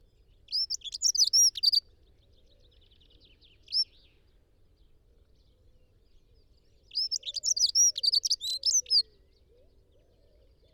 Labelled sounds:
Dunnock (Prunella modularis)
- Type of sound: song
- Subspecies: occidentalis
- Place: Ryedale District (near Helperthorpe), North Yorkshire, England, United Kingdom
- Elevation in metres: 80
- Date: 2018-03-21 05:34